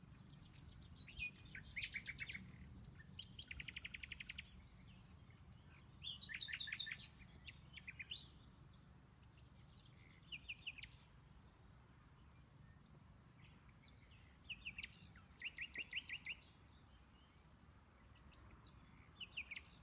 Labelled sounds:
Common Nightingale (Luscinia megarhynchos)
- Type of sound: song